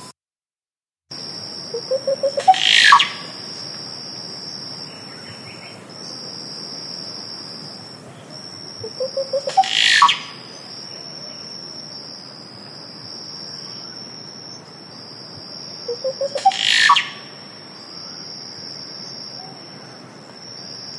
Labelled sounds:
Dusky-green Oropendola (Psarocolius atrovirens)
- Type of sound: Song (three different ones)